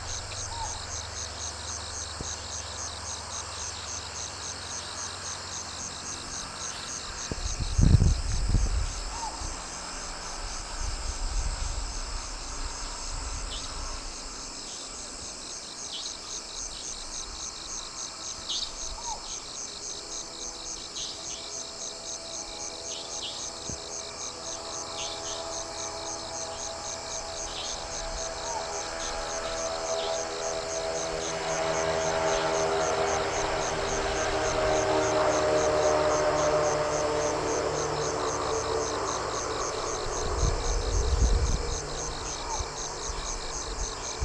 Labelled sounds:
Collared Scops Owl (Otus lettia)
- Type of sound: song
- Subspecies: glabripes
- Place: 瑞田村, 鹿谷鄉, 南投縣, Taiwan
- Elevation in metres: 220
- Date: 2024-02-18 18:16